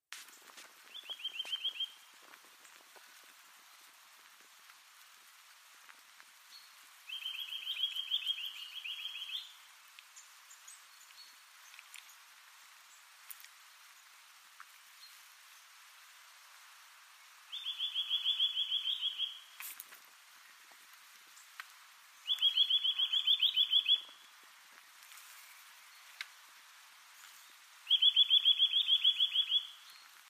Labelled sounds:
Eurasian Nuthatch (Sitta europaea)
- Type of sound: song
- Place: Mittelsachsen (near Freiberg), Chemnitz, Sachsen, Germany
- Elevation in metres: 480
- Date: 2020-03-24 16:00
- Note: Two individuals were seen immediately before recording. One of them can be heard througout the recording whilst the other tunes in at 0:06 (for one verse only). After that, said individual flew away. First both were sitting on a stack of wood, then the first one moved to a spruce tree. The recording was taken in a silviculturally cultivated part of the municipal woods of Freiberg, saxony